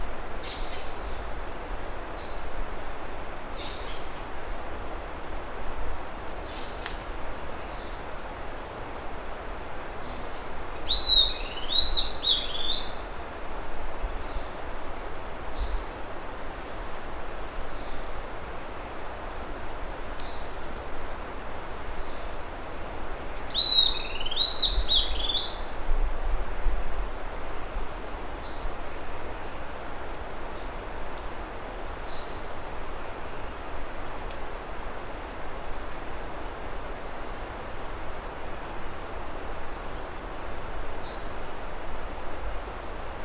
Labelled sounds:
Southern Antpipit (Corythopis delalandi)
- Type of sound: song